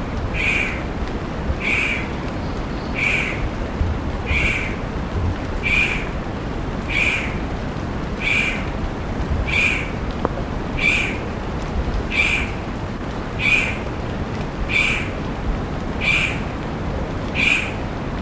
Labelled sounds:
Chestnut Forest Rail (Rallicula rubra)
- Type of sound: song
- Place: Tembagapura, Freeport, Papua, Indonesia
- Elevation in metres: 2400
- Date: 1997-02-05 08:30